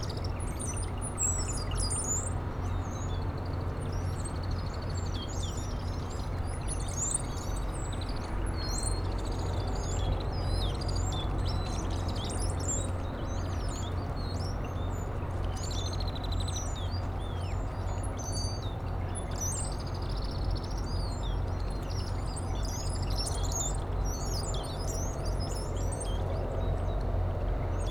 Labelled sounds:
Brown-headed Cowbird (Molothrus ater)